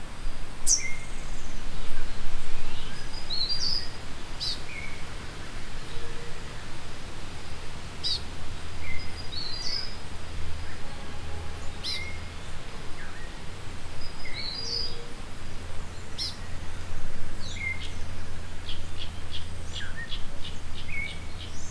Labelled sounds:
Chestnut-capped Warbler (Basileuterus delattrii)
- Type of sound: call, song
- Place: El Valle de Antón, Coclé Province, Panama
- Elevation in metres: 600
- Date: 2018-09-03 06:48
- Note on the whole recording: Warbler was foraging and singing from 1 m to 3 m from me. Many chips throughout and one song at 0:35. Warbler flew away at the end of this recording, as evidenced by its song getting fainter